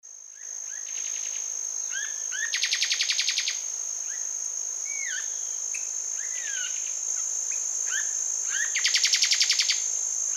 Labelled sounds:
Bluish-slate Antshrike (Thamnomanes schistogynus)
- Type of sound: call
- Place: Ramal do Noca, Rio Branco, Acre, Brazil
- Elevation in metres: 200
- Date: 2015-07-16 09:52